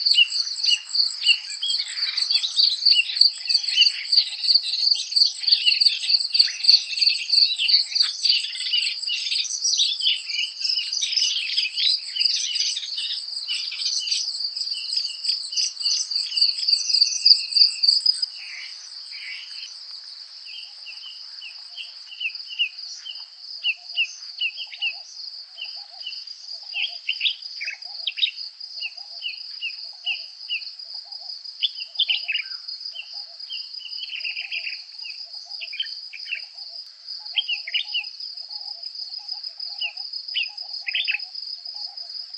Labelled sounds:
Whistling Cisticola (Cisticola lateralis)
- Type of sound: song
- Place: Tujereng Woodland, Gambia
- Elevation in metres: 20
- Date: 2018-10-19 11:30